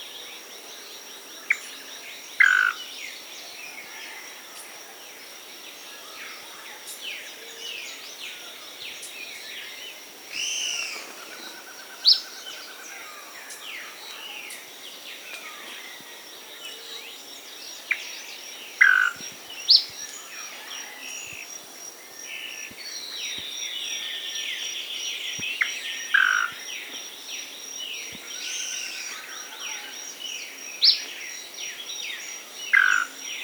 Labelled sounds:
Slaty-headed Tody-Flycatcher (Poecilotriccus sylvia)
- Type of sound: call
- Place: Mana Dulce, Cundinamarca, Colombia
- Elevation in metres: 380
- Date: 2020-04-11 06:30